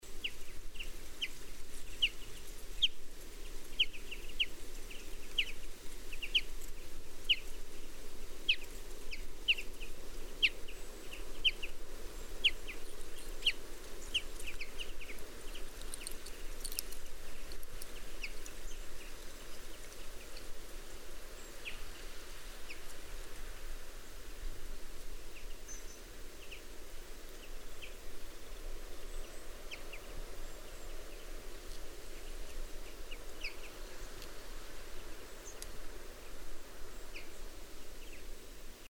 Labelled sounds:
Common Chaffinch (Fringilla coelebs)
- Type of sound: flight call
- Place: Navàs, El Bages, Catalunya, Spain
- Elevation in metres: 550
- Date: 2023-01-22 12:00